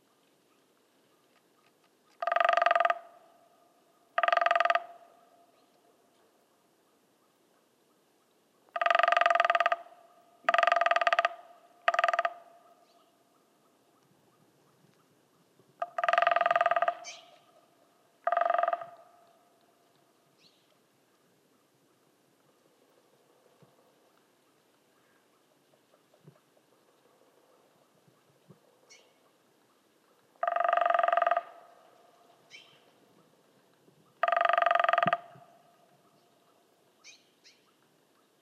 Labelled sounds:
Arizona Woodpecker (Leuconotopicus arizonae)
- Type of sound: drumming